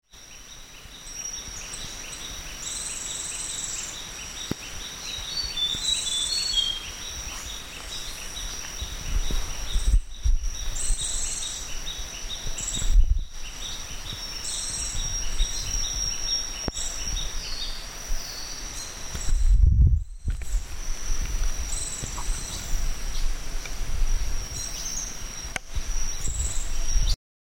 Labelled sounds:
Pygmy White-eye (Heleia squamifrons)
- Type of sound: call, song
- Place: Crocker NP Headquarters, nr. Keningau, Sabah, Malaysia
- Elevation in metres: 1100
- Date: 2013-09-29 10:30
- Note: High pitched pips and trills are Pygmy White-eye